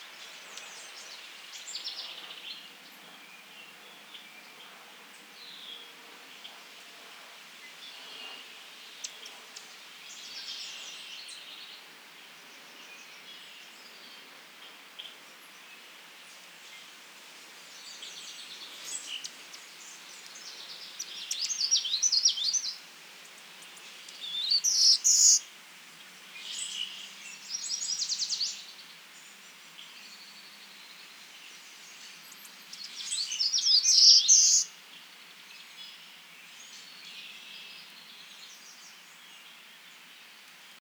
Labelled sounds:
Black-throated Blue Warbler (Setophaga caerulescens)